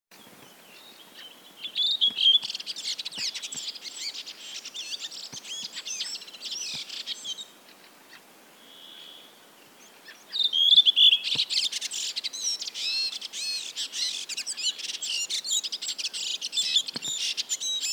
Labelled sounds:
Redwing (Turdus iliacus)
- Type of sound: song
- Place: Røros, Trøndelag, Norway
- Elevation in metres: 750
- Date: 2023-05-12 07:36